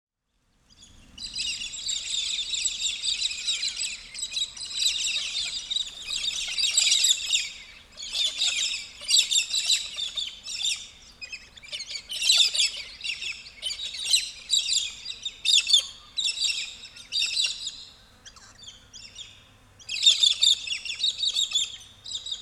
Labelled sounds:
Galah (Eolophus roseicapilla)
- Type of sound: call
- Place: Bimbi, New South Wales, Australia
- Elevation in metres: 480
- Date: 2021-10-09 10:00